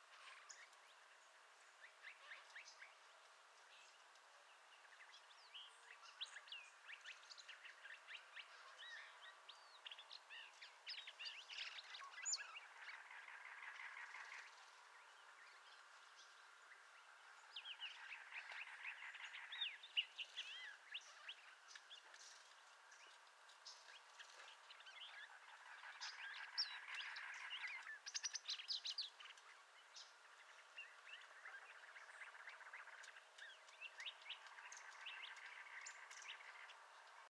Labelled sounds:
Curve-billed Thrasher (Toxostoma curvirostre)
- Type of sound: song